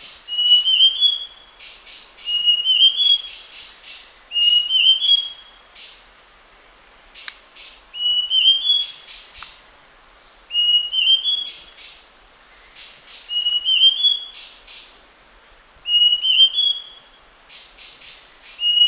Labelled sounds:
Large Niltava (Niltava grandis)